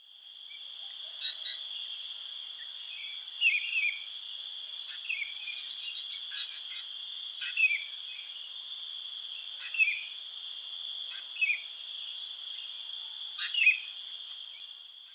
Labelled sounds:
Sooty-headed Bulbul (Pycnonotus aurigaster)
- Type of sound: song
- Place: Greenview, Tha Heua, Vientiane Province, Laos
- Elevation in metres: 220
- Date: 2021-08-22 06:40